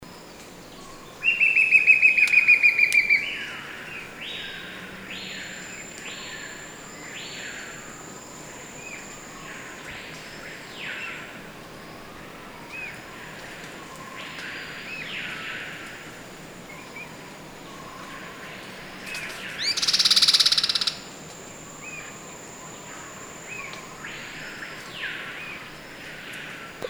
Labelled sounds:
East Amazonian Fire-eye (Pyriglena leuconota)
- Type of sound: canto
- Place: Trilha Mata da Lagoa - Carajás, Parauapebas-PA, Pará, Brazil
- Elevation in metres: 680
- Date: 2017-04-05 15:50
- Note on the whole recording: remarks:2 machos adultos; habitat:Amazônia - Centro Xingu; recorder:Sony PCM-M10; microphone:Sennheiser ME-066; volume setting:6.; weather:Ensolarado